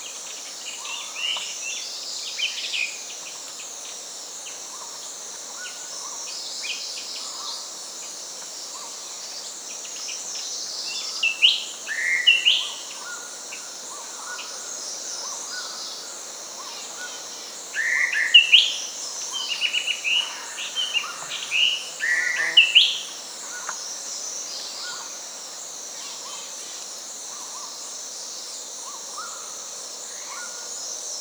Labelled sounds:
Lesser Racket-tailed Drongo (Dicrurus remifer)